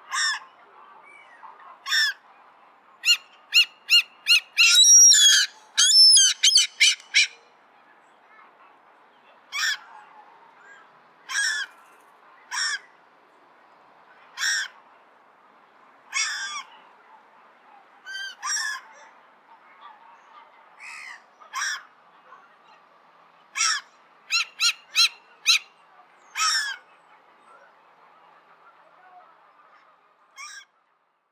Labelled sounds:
Common Gull (Larus canus)
- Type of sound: call